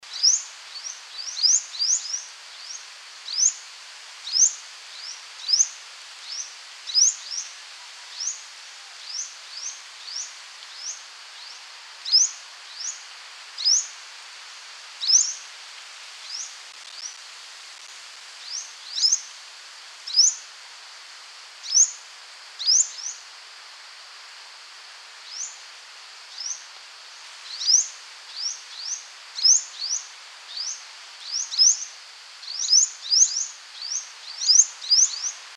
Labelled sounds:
Handsome Sunbird (Aethopyga bella)
- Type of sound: call
- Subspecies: bonita
- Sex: male
- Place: Nug-As Forest, Alcoy, Cebu, Central Visayas, Philippines
- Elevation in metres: 750
- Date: 2020-02-29 05:59